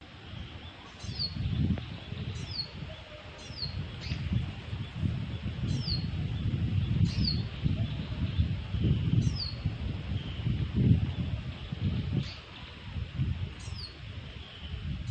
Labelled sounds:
Collared Sunbird (Hedydipna collaris)
- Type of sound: call
- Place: Mandegee farm, oloitoktok, Kenya
- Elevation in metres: 1500
- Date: 2020-11-10 10:21
- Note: Habitat:riverine woodlands